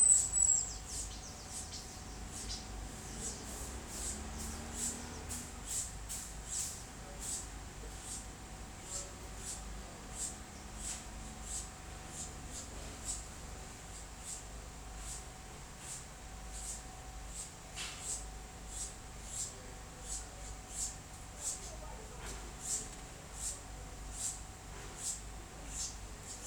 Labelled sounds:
Compact Weaver (Ploceus superciliosus)